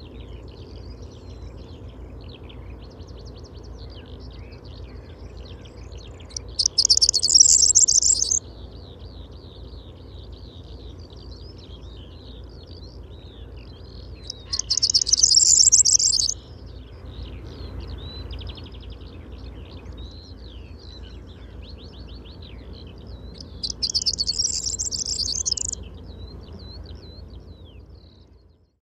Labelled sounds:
Corn Bunting (Emberiza calandra)
- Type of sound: song